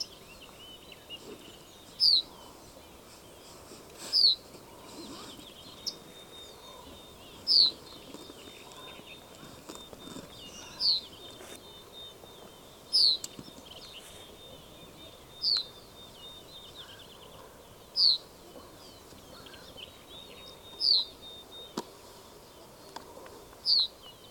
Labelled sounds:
Pine Bunting (Emberiza leucocephalos)
- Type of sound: call
- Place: Bogdain Khid, Bayanzurkh, Ulaanbaatar, Mongolia
- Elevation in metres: 1700
- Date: 2023-05-22 05:30